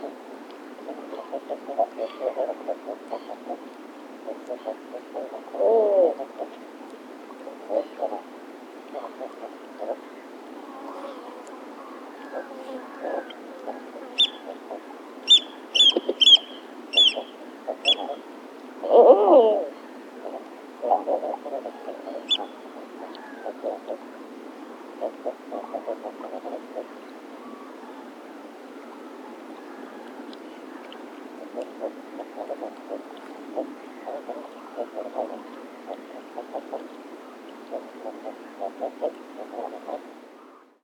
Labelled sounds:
Common Eider (Somateria mollissima)
- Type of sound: call